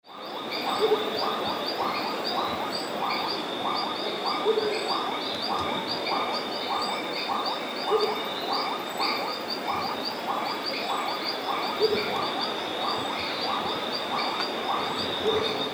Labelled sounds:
Amazonian Motmot (Momotus momota)
- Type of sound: song
- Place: Pantiacolla Lodge, Madre de Dios, Peru
- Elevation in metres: 420
- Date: 2019-09-27 05:08